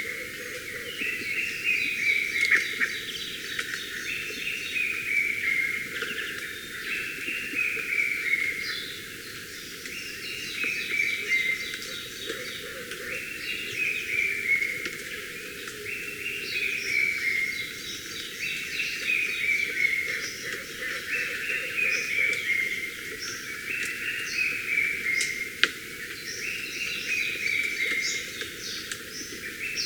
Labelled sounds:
Barred Long-tailed Cuckoo (Cercococcyx montanus)
- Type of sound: song